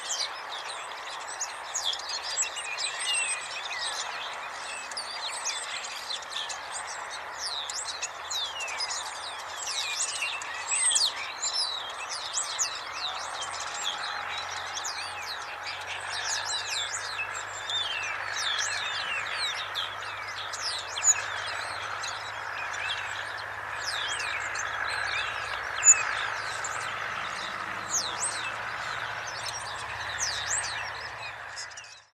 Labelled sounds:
Spotless Starling (Sturnus unicolor)
- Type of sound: song